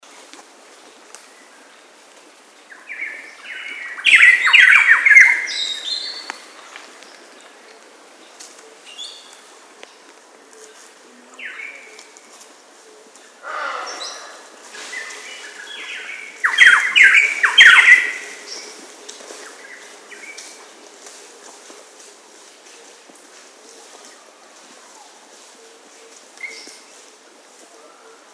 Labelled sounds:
Ethiopian Oriole (Oriolus monacha)
- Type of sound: song
- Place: Arsi, Oromia, Ethiopia
- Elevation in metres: 2000
- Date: 2015-01-21 09:29
- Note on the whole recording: Djaffa Mountains guereza monkeys in the trees